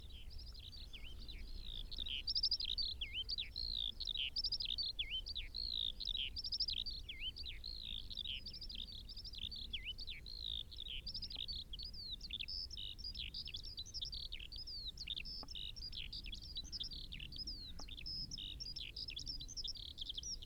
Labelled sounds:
Eurasian Skylark (Alauda arvensis)
- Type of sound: song
- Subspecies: arvensis
- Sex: male
- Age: adult
- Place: Ryedale District, (near Helperthorpe), North Yorkshire, England, United Kingdom
- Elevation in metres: 110
- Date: 2019-06-27 07:04
- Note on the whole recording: Skylark song ... not filtered ... parabolic ... background noise